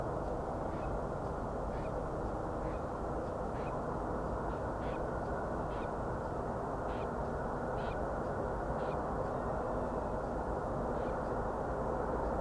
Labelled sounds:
Common Snipe (Gallinago gallinago)
- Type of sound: nocturnal flight call
- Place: Looze, Yonne, Bourgogne-Franche-Comté, France
- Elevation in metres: 130
- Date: 2021-03-24 05:40
- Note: NFC, Matériel Zoom H1n + 2 capsules primo EM272